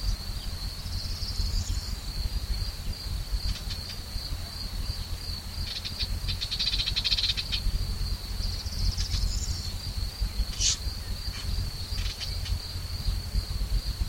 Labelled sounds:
Barred Warbler (Curruca nisoria)